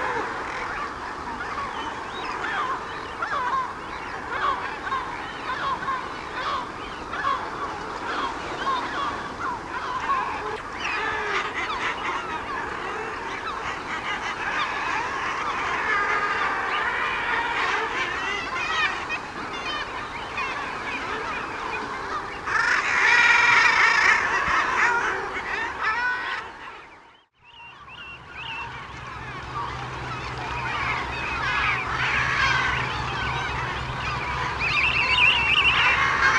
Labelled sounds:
Common Murre (Uria aalge)